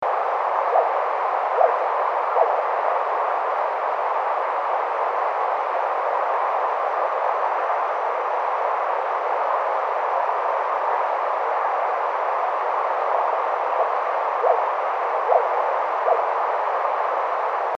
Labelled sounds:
Mottled Owl (Strix virgata)
- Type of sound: song
- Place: Barranca El Choncho, Jalisco, Mexico
- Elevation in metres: 340
- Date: 2015-04-03 06:27